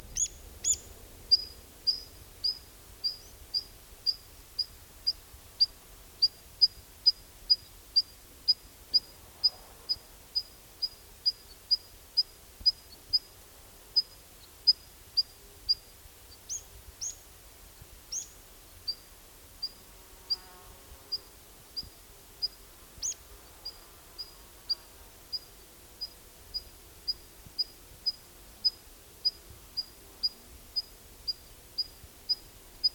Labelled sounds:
Water Pipit (Anthus spinoletta)
- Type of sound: alarm call, call
- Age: adult
- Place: Visperterminen, Visp, Wallis, Switzerland
- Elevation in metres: 2400
- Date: 2020-07-28 09:30
- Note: call near nestlings